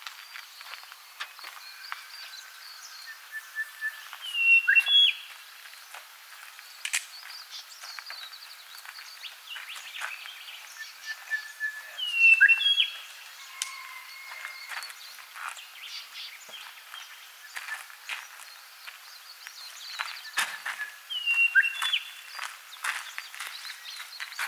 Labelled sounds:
Grey Shrikethrush (Colluricincla harmonica)
- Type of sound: song